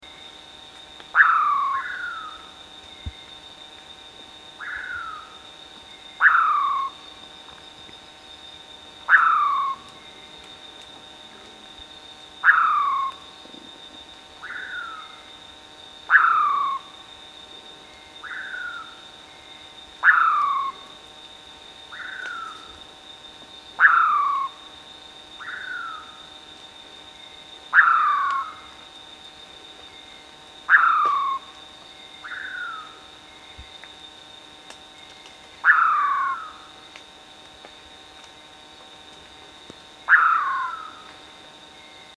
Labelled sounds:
Ocellated Poorwill (Nyctiphrynus ocellatus)
- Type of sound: song
- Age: adult
- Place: Sao Jose dos Campos, state of Sao Paulo, Brazil
- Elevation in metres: 700
- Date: 2021-06-04 06:00